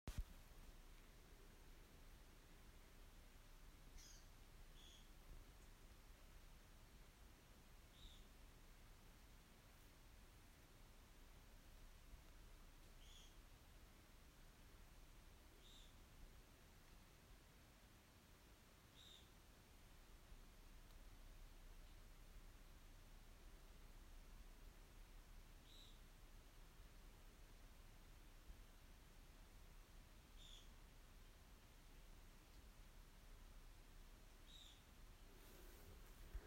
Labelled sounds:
Scale-crested Pygmy Tyrant (Lophotriccus pileatus)
- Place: Los Encuentros, Yantzaza, Provincia de Zamora Chinchipe, Ecuador
- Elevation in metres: 1550
- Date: 2021-02-16 07:30